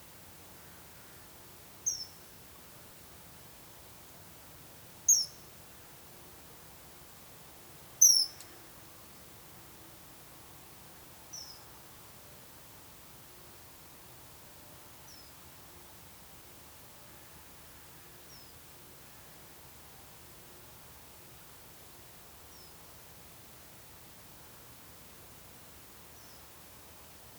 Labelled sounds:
Common Kingfisher (Alcedo atthis)
- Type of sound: call
- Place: Suedsee, Laupheim, Biberach, Tübingen, Baden-Württemberg, Germany
- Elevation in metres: 500
- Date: 2023-09-10 09:00